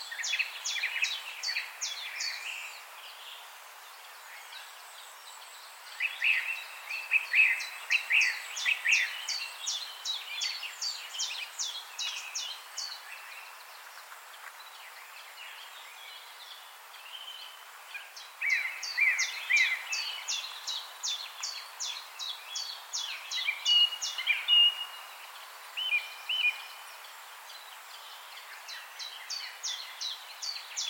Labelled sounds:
Song Thrush (Turdus philomelos)
- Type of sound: song